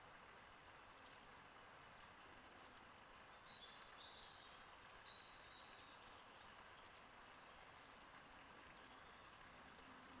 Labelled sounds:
White Wagtail (Motacilla alba)
- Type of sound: flight call
- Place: Savignac-de-Miremont, Dordogne, Nouvelle-Aquitaine, France
- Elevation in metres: 130
- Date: 2021-02-21 10:14
- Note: Please could you help ?